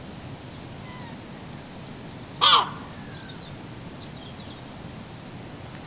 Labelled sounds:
Lesser Black-backed Gull (Larus fuscus)
- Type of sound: flight call
- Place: Ireland (near Ballyvoge), Cork, County Cork, Ireland
- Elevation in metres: 50
- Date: 2021-09-01 07:30